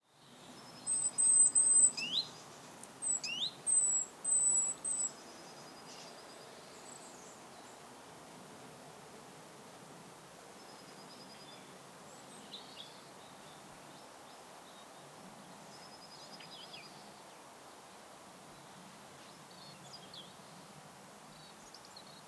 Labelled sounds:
Great Tit (Parus major)
- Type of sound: alarm call
- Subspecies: major
- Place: Montirat, Tarn, Occitanie, France
- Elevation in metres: 300
- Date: 2017-02-25 17:25
- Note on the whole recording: Raptor alert. Same bird as XC357240. High-pass filtered (500Hz, 6dB)